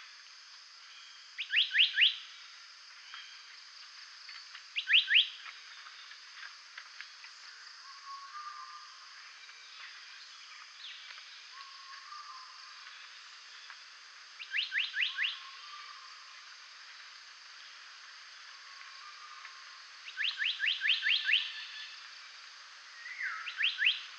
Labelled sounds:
Black-naped Monarch (Hypothymis azurea)